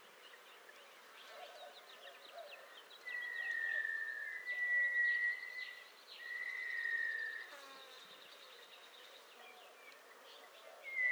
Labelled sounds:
Montezuma Quail (Cyrtonyx montezumae)
- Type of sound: duet